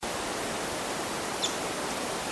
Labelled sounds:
Downy Woodpecker (Dryobates pubescens)
- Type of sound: call
- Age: juvenile
- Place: Brinton Brook Sanctuary, Croton, New York, United States
- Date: 2013-07-06 10:30